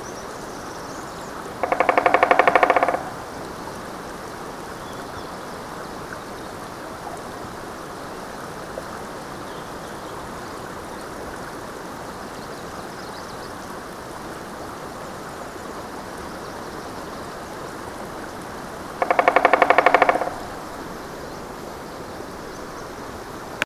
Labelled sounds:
Eurasian Three-toed Woodpecker (Picoides tridactylus)
- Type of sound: drumming